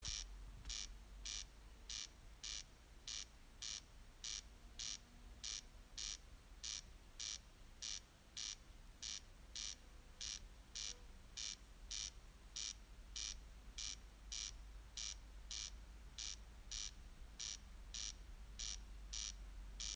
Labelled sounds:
Corn Crake (Crex crex)
- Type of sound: song
- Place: Uppsala, Uppsala län, Sweden
- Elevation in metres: 30
- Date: 2020-06-24 00:15